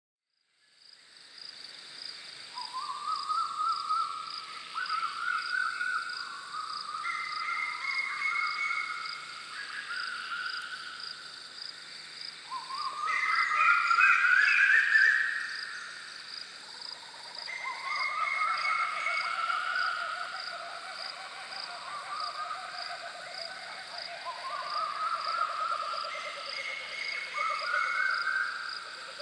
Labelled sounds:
Pacific Koel (Eudynamys orientalis)
- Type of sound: call, song
- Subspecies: cyanocephalus
- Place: Koombooloomba, Tablelands Regional, Queensland, Australia
- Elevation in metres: 700
- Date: 2020-01-19 07:30